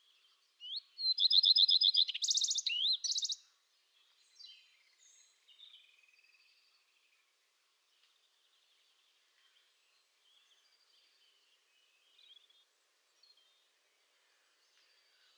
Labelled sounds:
Common Redstart (Phoenicurus phoenicurus)
- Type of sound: song